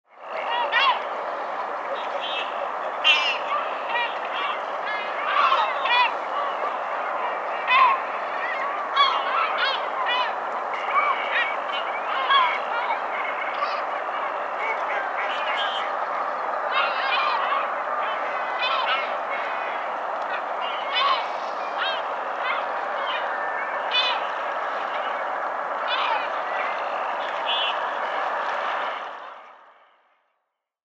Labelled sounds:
European Herring Gull (Larus argentatus)
- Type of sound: flight call, nocturnal flight call
- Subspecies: argentatus
- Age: adult, juvenile
- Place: Middle Vistula, Łomianki, Warsaw, Poland
- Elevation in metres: 80
- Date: 2021-02-20 20:00
- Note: Night migration by the moon over the river from inland wintering ground to the north breeding places